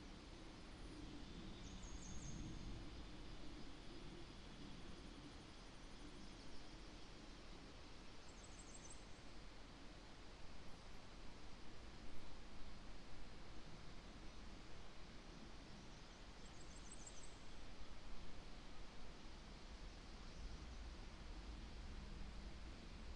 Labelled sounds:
Grey Wagtail (Motacilla cinerea)
- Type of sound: song